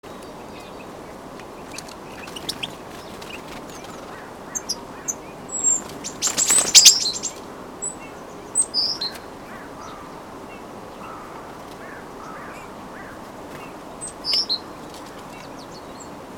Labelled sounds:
Great Tit (Parus major)
- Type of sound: alarm call
- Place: Cheboksary, gorod Cheboksary, Республика Чувашская - Чувашия, Russian Federation
- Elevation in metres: 190
- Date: 2015-03-05 11:00